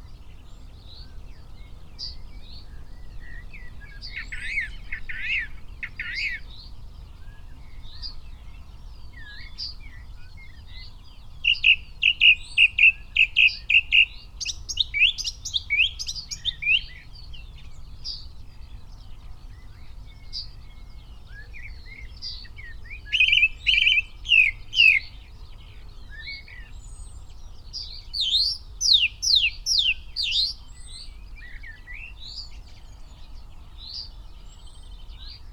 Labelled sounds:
Song Thrush (Turdus philomelos)
- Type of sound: song